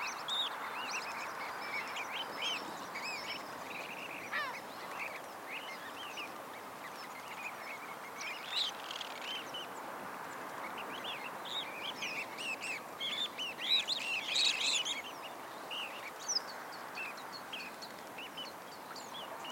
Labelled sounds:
Dunlin (Calidris alpina)
- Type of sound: call